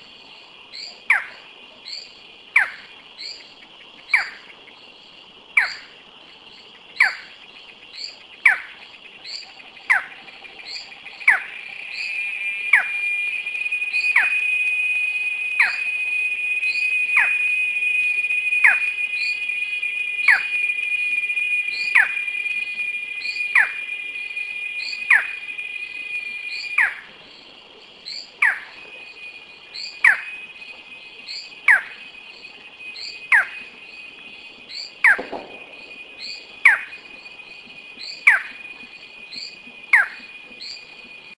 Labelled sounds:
Barred Forest Falcon (Micrastur ruficollis)
- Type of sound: song